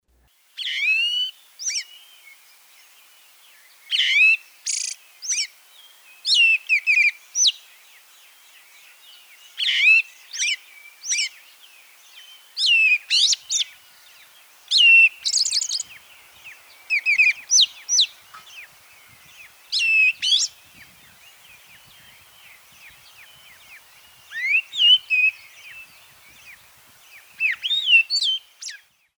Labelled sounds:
Great Thrush (Turdus fuscater)
- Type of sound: song
- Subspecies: quindio
- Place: Carchi: Páramo El Angel near Tufino, Ecuador
- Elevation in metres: 3200